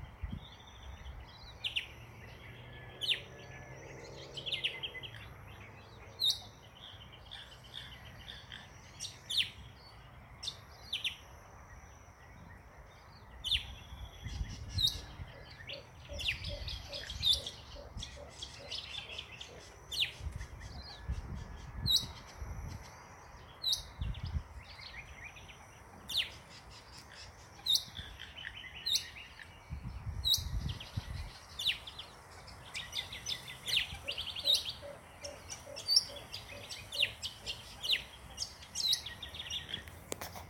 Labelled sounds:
Black-backed Bittern (Ixobrychus dubius)
- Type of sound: call